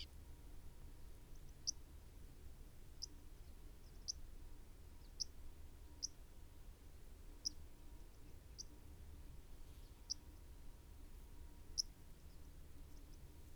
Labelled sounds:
Corn Bunting (Emberiza calandra)
- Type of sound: call